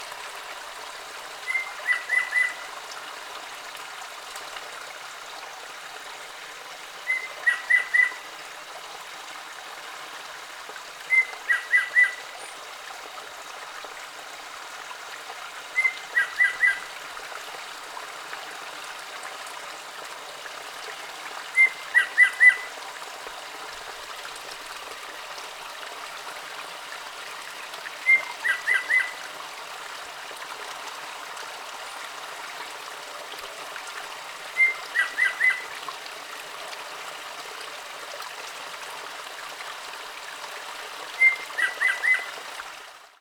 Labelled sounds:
Bay Antpitta (Grallaria capitalis)
- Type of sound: song
- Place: Ulcumano Ecolodge Area, Peru
- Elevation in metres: 2200
- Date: 2018-03-06 07:00